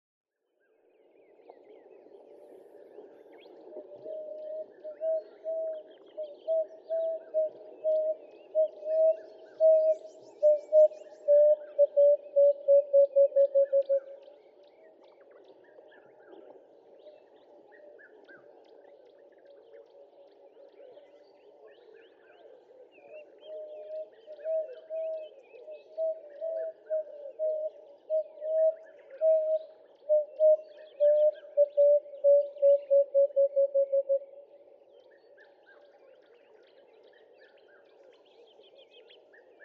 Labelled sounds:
Emerald-spotted Wood Dove (Turtur chalcospilos)
- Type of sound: song
- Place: Mkhuze Game Reserve, Kwazulu-Natal, South Africa
- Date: 2014-11-04 06:00